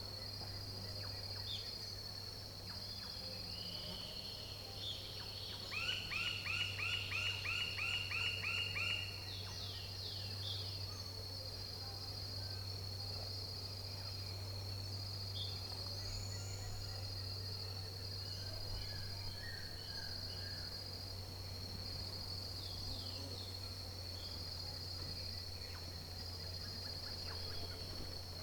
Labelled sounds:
Helmeted Woodpecker (Celeus galeatus)
- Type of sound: song